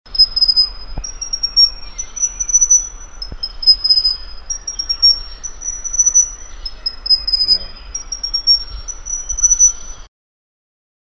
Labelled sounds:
Spotted Elachura (Elachura formosa)
- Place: Shemgang, Bhutan
- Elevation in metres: 1000
- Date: 2010-01-05